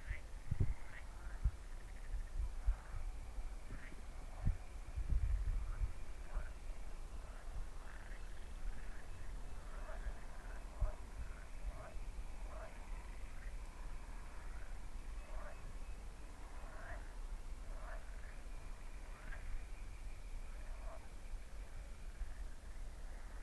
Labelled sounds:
Baillon's Crake (Zapornia pusilla)